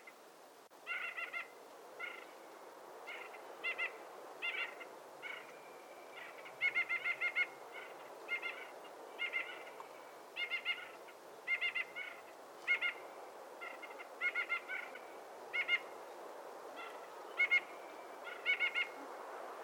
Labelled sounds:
White-breasted Nuthatch (Sitta carolinensis)
- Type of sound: call